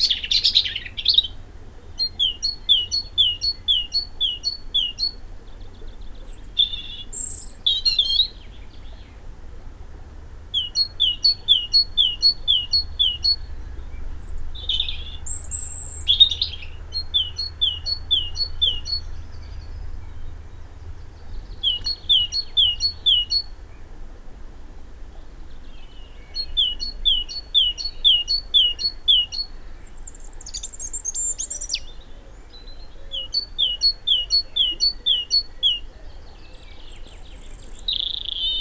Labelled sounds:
Great Tit (Parus major)
- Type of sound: song